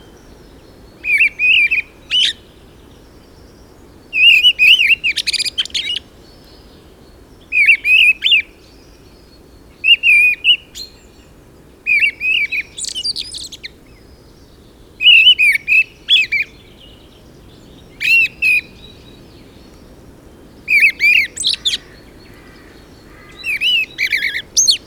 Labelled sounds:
Mistle Thrush (Turdus viscivorus)
- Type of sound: song
- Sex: male
- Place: Ryedale District (near West Lutton), North Yorkshire, England, United Kingdom
- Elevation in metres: 100
- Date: 2012-03-09 07:52
- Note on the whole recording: Mistle thrush soundscape ... not filtered ... parabolic ... background noise